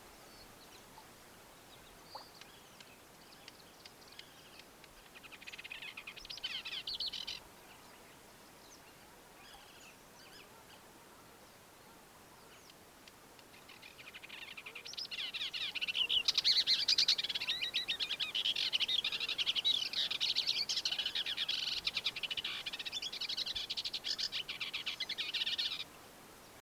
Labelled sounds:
Sykes's Warbler (Iduna rama)
- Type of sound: song